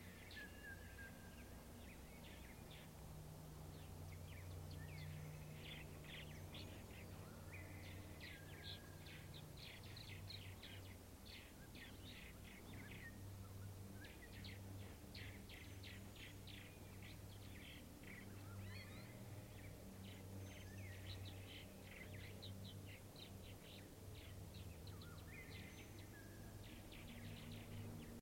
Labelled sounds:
Sinaloa Martin (Progne sinaloae)
- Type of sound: call